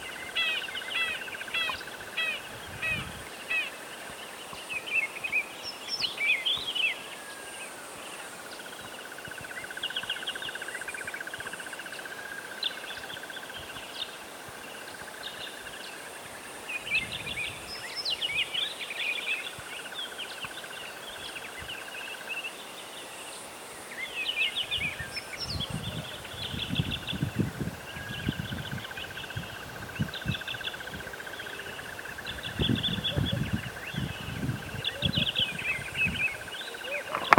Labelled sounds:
Black Sparrowhawk (Accipiter melanoleucus)
- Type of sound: call
- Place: City of Matlosana, Southern DC, North West, South Africa
- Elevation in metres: 1400
- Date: 2019-12-28 08:00
- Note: The mewing-like sound in the clip